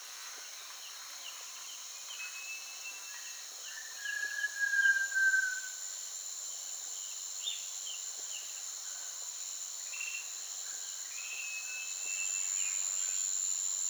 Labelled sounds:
Red-tailed Bristlebill (Bleda syndactylus)
- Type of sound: song